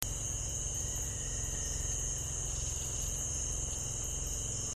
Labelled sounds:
Little Tinamou (Crypturellus soui)
- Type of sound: Song
- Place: Explorer's Inn, Tambopata, Peru
- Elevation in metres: 100
- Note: Very distant - record only